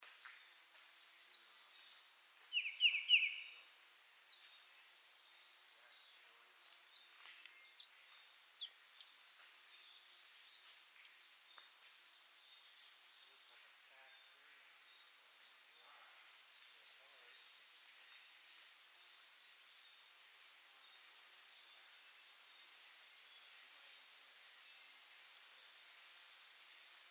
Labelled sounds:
Stripe-throated Hermit (Phaethornis striigularis)
- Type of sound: call, song
- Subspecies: saturatus
- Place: Reserva de la Biosfera Selva el Ocote, Chiapas, Mexico
- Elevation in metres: 800
- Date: 2015-03-20 10:27
- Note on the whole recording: ID presumed, but strong circumstantial evidence (like birds right around the thicket)